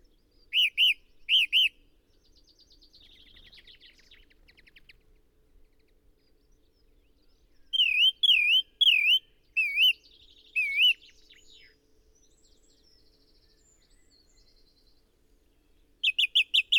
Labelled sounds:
Song Thrush (Turdus philomelos)
- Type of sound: song